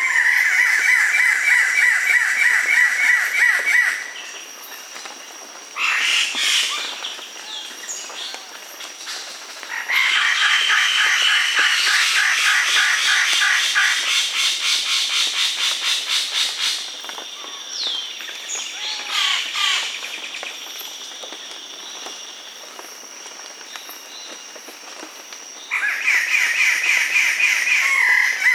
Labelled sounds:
Standardwing (Semioptera wallacii)
- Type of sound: song